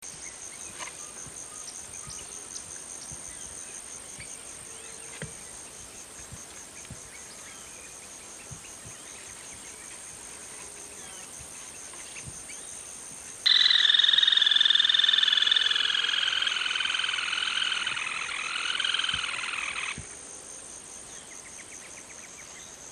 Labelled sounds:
Rufous-sided Crake (Laterallus melanophaius)
- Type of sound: song
- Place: Pouso Alegre Lodge, Poconé, Mato Grosso, Brazil
- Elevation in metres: 120
- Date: 2019-10-03 16:00